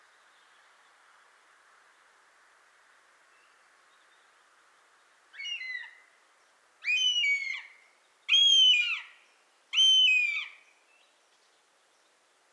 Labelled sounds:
Northern Goshawk (Accipiter gentilis)
- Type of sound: begging call
- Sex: female
- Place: Straumsbukta SNI, Norway
- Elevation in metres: 10
- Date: 2018-07-09 12:00